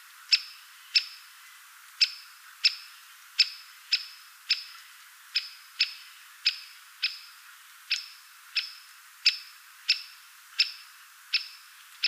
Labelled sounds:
Great Spotted Woodpecker (Dendrocopos major)
- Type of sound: call